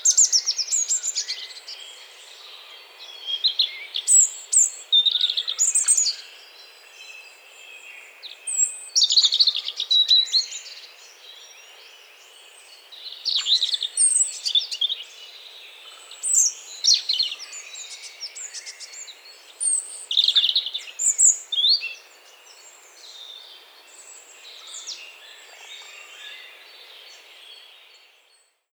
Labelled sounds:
European Robin (Erithacus rubecula)
- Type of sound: song